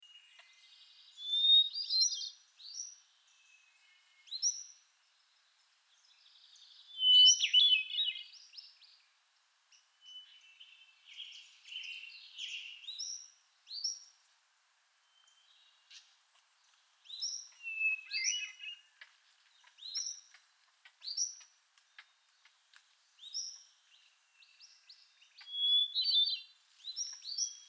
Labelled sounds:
Hermit Thrush (Catharus guttatus)
- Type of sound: song
- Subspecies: auduboni
- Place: West Turkey Creek, Chiricahua Mtns, Cochise County, Arizona, United States
- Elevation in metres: 1900
- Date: 2020-07-01 08:40